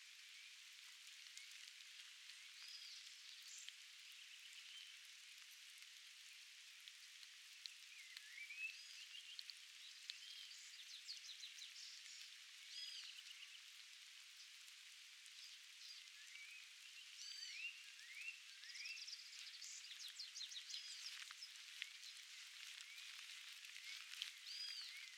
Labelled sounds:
Great Kiskadee (Pitangus sulphuratus)
- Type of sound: call